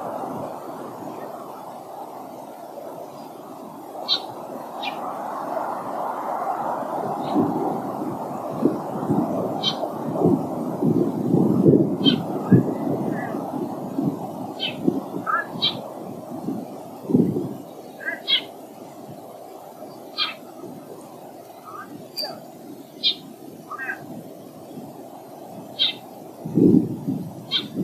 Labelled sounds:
Eurasian Tree Sparrow (Passer montanus)